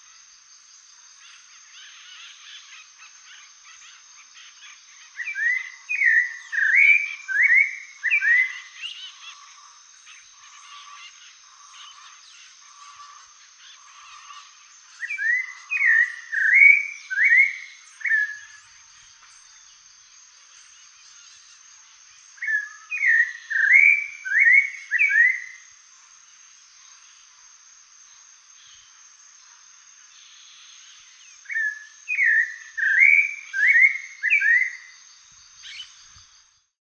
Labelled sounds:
Spectacled Thrush (Turdus nudigenis)
- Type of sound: song